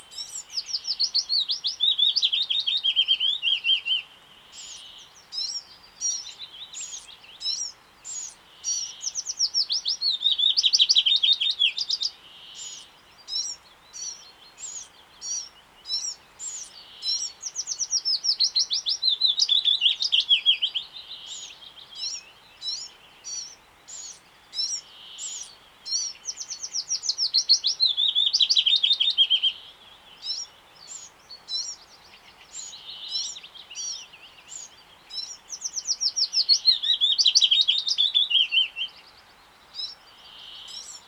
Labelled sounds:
Willow Warbler (Phylloscopus trochilus)
- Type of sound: aberrant, song
- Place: Vilhelmina, Västerbottens län, Sweden
- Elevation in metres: 850
- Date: 2021-06-23 02:40
- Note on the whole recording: The odd aspects of the song is heard between the regular song bouts. It gets progressively more pronounced throughout the recording. Compare f.ex. XC659868. Is it a local song variant?